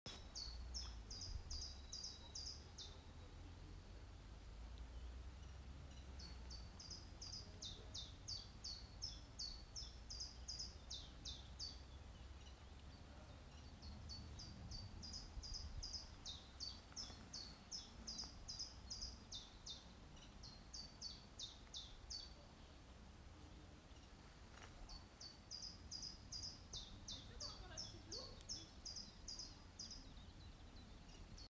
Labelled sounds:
Common Chiffchaff (Phylloscopus collybita)
- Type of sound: song
- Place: Arrondissement de Périgueux (near La Jemaye-Ponteyraud), Dordogne, Nouvelle-Aquitaine, France
- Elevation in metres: 90
- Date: 2023-07-06 10:00
- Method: in the hand